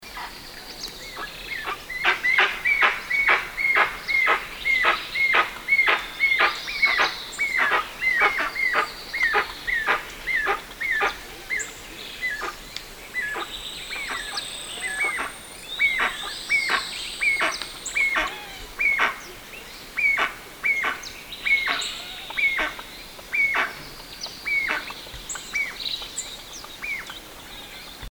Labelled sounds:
Red-faced Guan (Penelope dabbenei)
- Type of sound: call, song
- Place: Laguna Esmeralda, Bolivia
- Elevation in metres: 2100
- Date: 2019-02-17 07:45